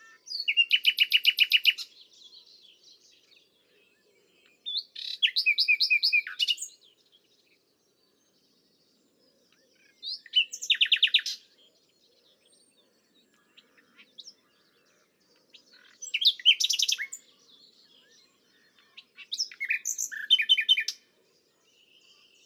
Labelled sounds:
Common Nightingale (Luscinia megarhynchos)
- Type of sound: song